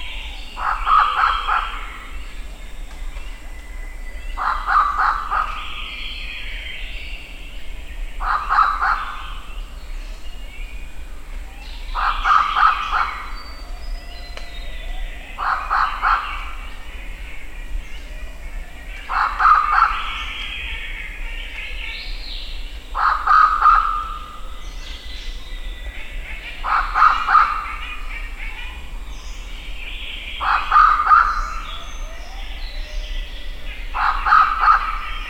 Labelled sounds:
Grey Peacock-Pheasant (Polyplectron bicalcaratum)
- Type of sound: call